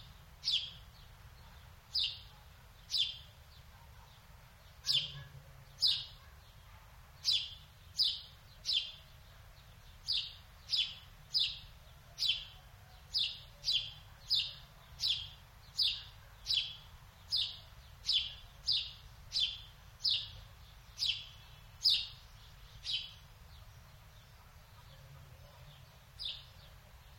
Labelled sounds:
House Sparrow (Passer domesticus)